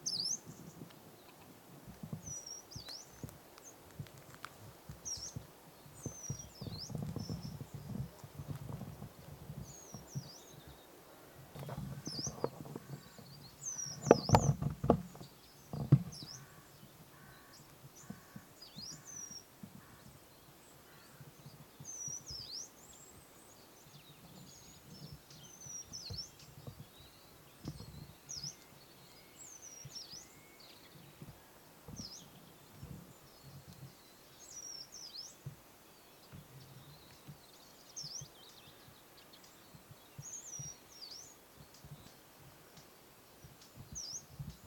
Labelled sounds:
Yellow-browed Warbler (Phylloscopus inornatus)